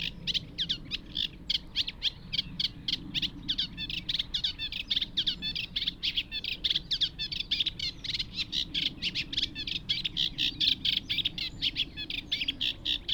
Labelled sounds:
Eurasian Reed Warbler (Acrocephalus scirpaceus)
- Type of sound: song